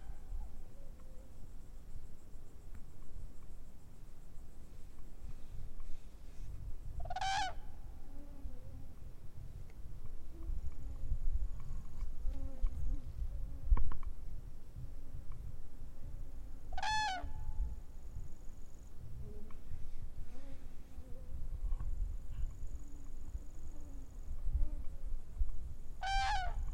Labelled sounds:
Common Crane (Grus grus)
- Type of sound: call